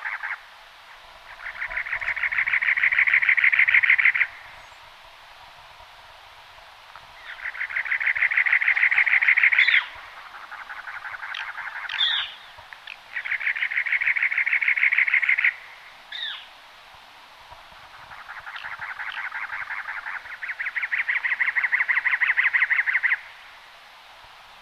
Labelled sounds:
Cactus Wren (Campylorhynchus brunneicapillus)
- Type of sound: song